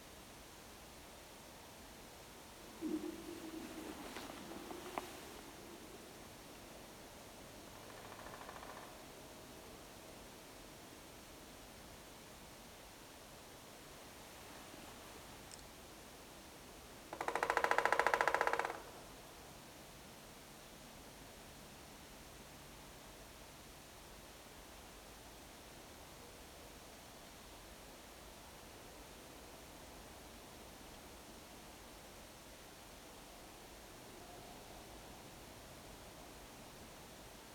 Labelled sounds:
Eurasian Three-toed Woodpecker (Picoides tridactylus)
- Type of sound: drumming